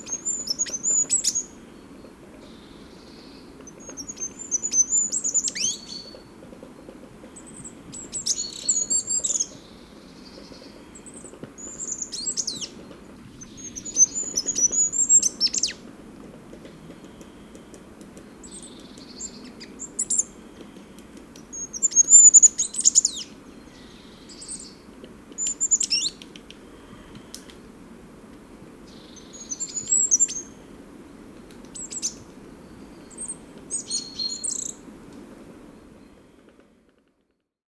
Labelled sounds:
Goldcrest (Regulus regulus)
- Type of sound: song